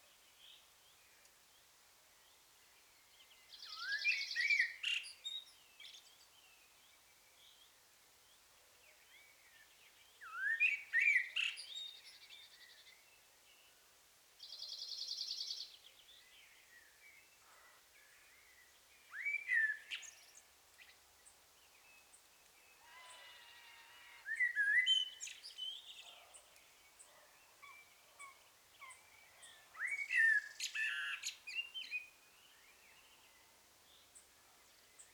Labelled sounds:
Common Blackbird (Turdus merula)
- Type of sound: song